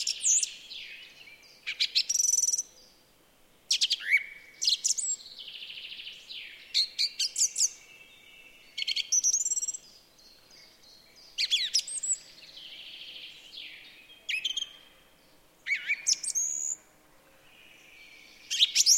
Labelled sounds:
Song Thrush (Turdus philomelos)
- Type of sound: song